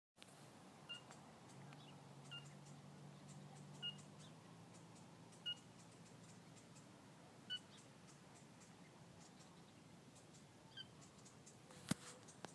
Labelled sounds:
Sora (Porzana carolina)
- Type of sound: call
- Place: Arcata, Humboldt County, California, United States
- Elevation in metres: 0
- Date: 2015-09-22 19:00